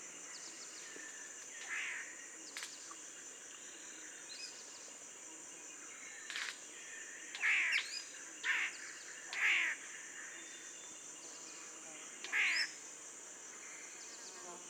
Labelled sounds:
Red-billed Helmetshrike (Prionops caniceps)
- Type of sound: call